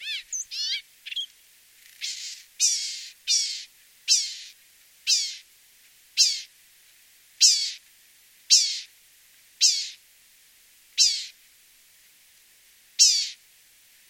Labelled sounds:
Blue-grey Gnatcatcher (Polioptila caerulea)
- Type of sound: song
- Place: Chinle, Apache County, Arizona, United States
- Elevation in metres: 1700
- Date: 2015-05-07 14:16